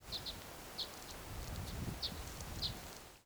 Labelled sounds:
Lesser Redpoll (Acanthis cabaret)
- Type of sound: flight call
- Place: Schlappinerjoch, Gargellen, Bez. Bludenz, Vorarlberg, Austria
- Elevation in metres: 2200
- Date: 2021-10-11 08:40